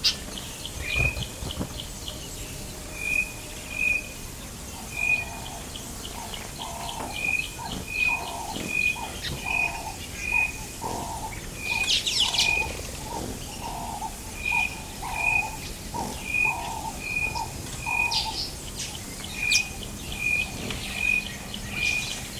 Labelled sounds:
Barred Wren-Warbler (Calamonastes fasciolatus)
- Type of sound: call